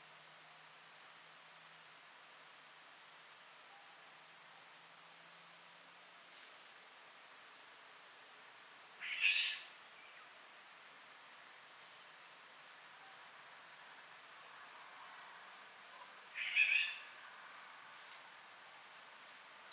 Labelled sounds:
Eurasian Golden Oriole (Oriolus oriolus)
- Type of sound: call